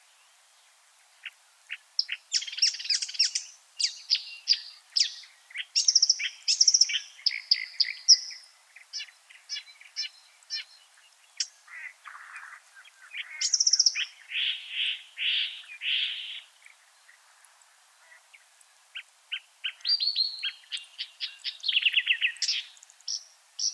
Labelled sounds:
Marsh Warbler (Acrocephalus palustris)
- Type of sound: song